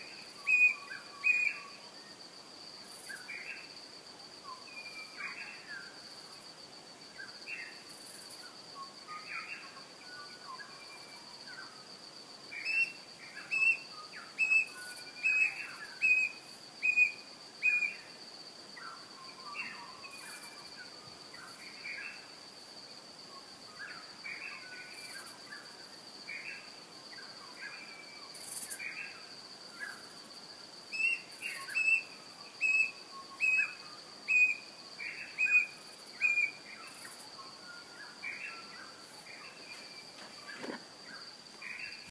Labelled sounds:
Brush Cuckoo (Cacomantis variolosus)
- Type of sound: call